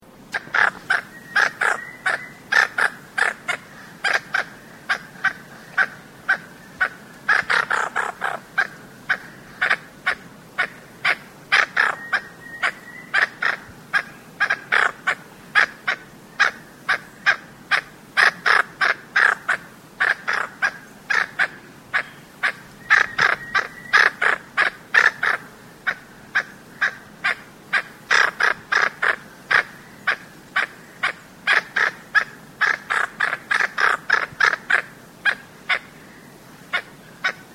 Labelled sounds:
Blue-banded Toucanet (Aulacorhynchus coeruleicinctis)
- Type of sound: Song
- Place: Corani low, Cochabamba, Bolivia
- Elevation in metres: 2500
- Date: 1992-08-28
- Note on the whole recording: Also wing sounds. With another bird singing in the background